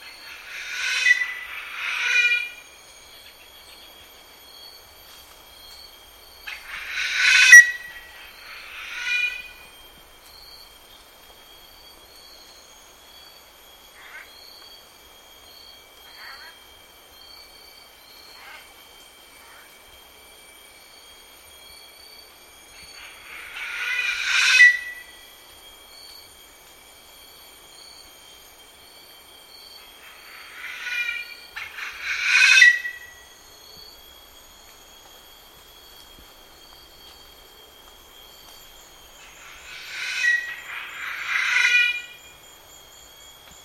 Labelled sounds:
Malayan Black Magpie (Platysmurus leucopterus)